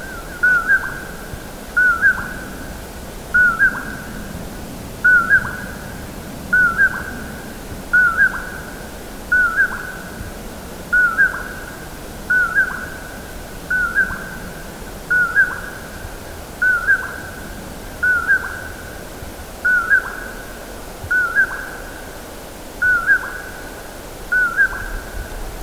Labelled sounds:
Common Poorwill (Phalaenoptilus nuttallii)
- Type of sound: call